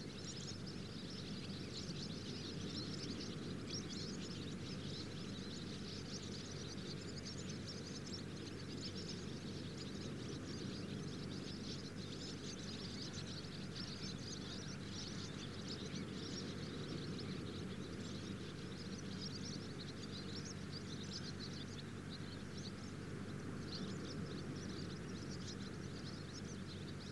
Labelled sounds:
Barn Swallow (Hirundo rustica)
- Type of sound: call